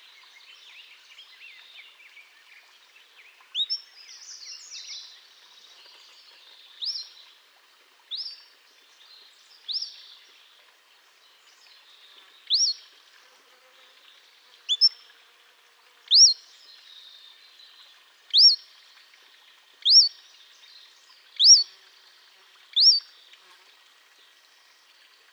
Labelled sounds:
Cordilleran Flycatcher (Empidonax occidentalis)
- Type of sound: song